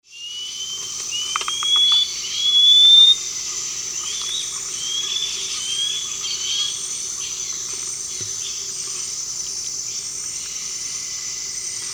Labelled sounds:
Common Scale-backed Antbird (Willisornis poecilinotus)
- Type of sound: duet
- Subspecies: lepidonota
- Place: Sucumbíos: 'Sacha Lodge', n bank Río Napo, Ecuador
- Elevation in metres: 230
- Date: 1995-02-15 08:20